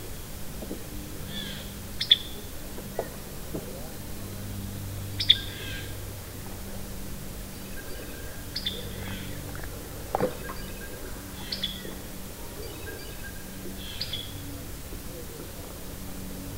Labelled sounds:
Summer Tanager (Piranga rubra)
- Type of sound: call